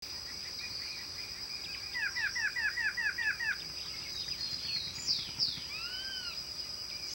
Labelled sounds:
Variable Antshrike (Thamnophilus caerulescens)
- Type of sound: song
- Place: Dunas, área de proteção ambiental, Las Acácias - Pelotas, Rio Grande do Sul, Brazil
- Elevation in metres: 0
- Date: 2007-12-27 06:25